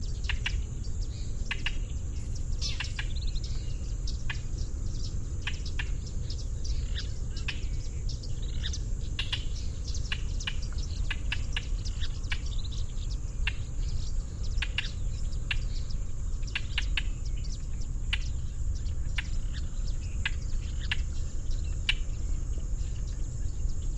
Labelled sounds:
Yellow-breasted Chat (Icteria virens)
- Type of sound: call
- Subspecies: virens
- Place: Minatitlan, refineria de SAnta Alejandrina, Veracruz, Mexico
- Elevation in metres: 40
- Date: 2015-10-30 08:30
- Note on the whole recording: wildtronics Bird not seen, I have seen Grey Catbird. I compare call with the XC I found This species been the most accurate